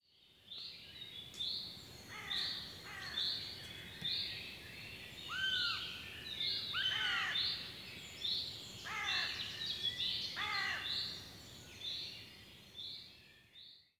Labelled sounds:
Northern Goshawk (Accipiter gentilis)
- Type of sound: call, wailing call
- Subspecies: gentilis
- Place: Naturpark Stromberg-Heuchelberg, Baden-Württemberg, Germany
- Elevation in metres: 400
- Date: 2020-05-17 07:12